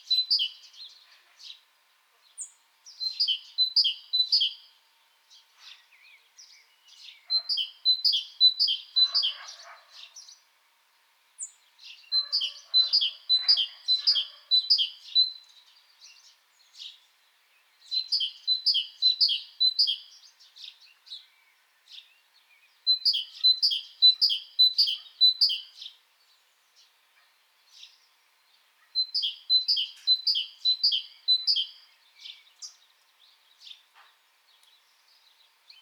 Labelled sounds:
Great Tit (Parus major)
- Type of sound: song